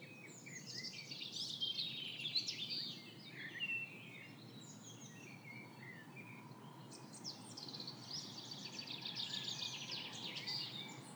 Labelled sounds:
Eurasian Blackcap (Sylvia atricapilla)